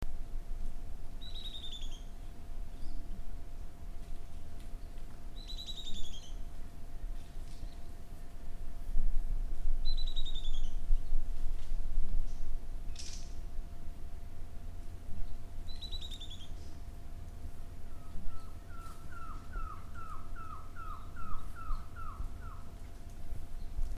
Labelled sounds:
Scaled Antbird (Drymophila squamata)
- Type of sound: call
- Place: Reserva Volta Velha, Itapoá, SC, Brazil
- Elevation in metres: 0
- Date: 2016-06-09 10:51